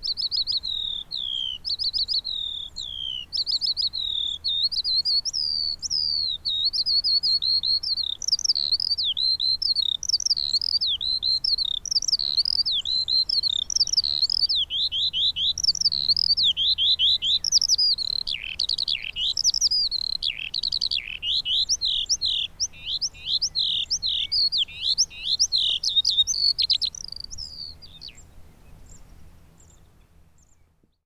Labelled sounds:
Eurasian Skylark (Alauda arvensis)
- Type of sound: song